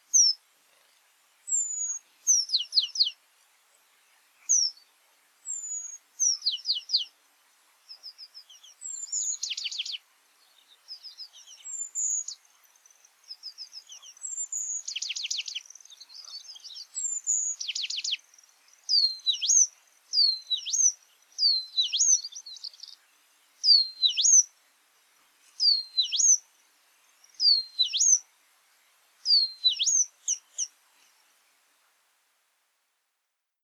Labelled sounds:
White-crowned Penduline Tit (Remiz coronatus)